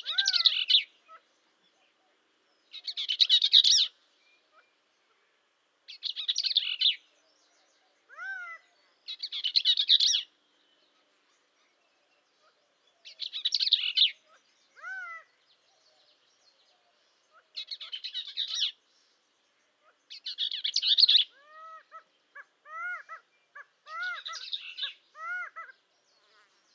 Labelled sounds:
Gambel's Quail (Callipepla gambelii)